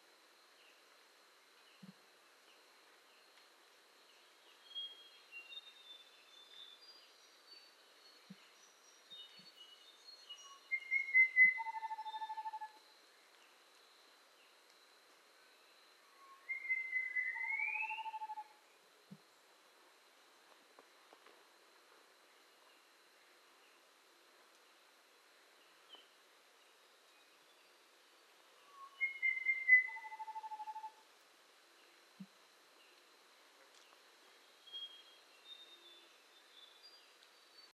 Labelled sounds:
Rufous-and-white Wren (Thryophilus rufalbus)
- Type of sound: song